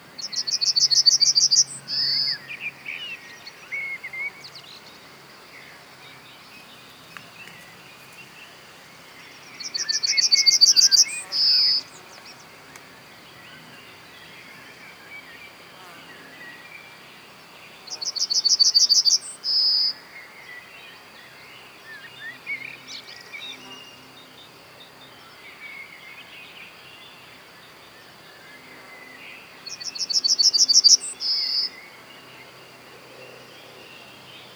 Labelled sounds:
Yellowhammer (Emberiza citrinella)
- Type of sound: song